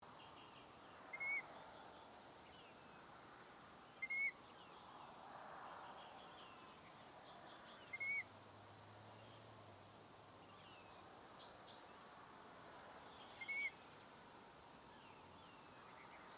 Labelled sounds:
Long-eared Owl (Asio otus)
- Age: juvenile
- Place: Morefield CG, Mesa Verde Nat Park, Montezuma County, Colorado, United States
- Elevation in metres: 2300
- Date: 2018-07-08 04:30
- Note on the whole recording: Bird perched 4m up in Gambel's Oak Estimated 5-week old fledgling based on observations of just starting to leave nest 2 weeks prior, significant amount of down but many feathers starting to come in. Short flights observed. 6db high pass at 500hz Zoom SSH6